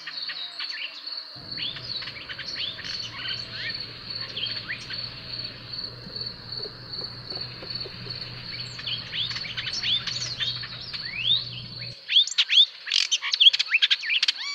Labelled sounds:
Hooded Oriole (Icterus cucullatus)
- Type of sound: dawn song